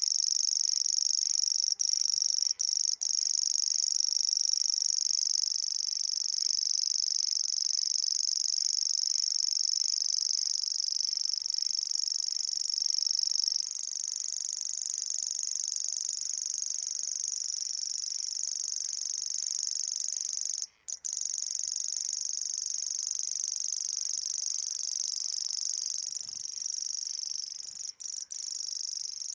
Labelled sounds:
Common Grasshopper Warbler (Locustella naevia)
- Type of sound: song